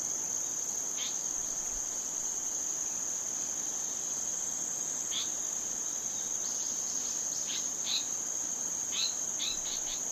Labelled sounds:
Japanese Paradise Flycatcher (Terpsiphone atrocaudata)